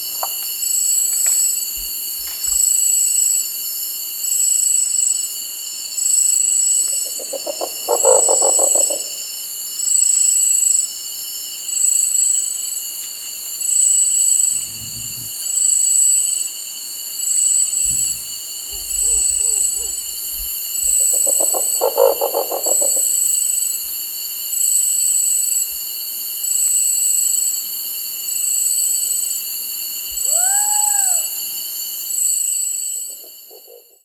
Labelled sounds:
Rusty-barred Owl (Strix hylophila)